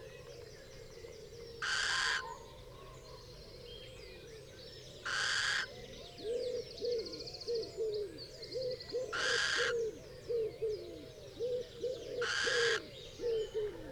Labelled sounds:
Little Owl (Athene noctua)
- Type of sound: call